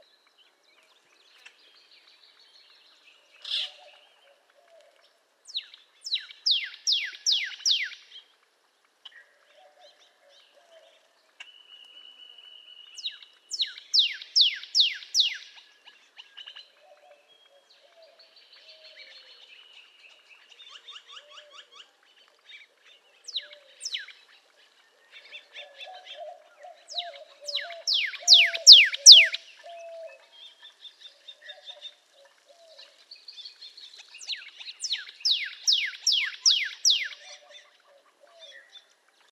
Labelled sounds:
Northern Cardinal (Cardinalis cardinalis)
- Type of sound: song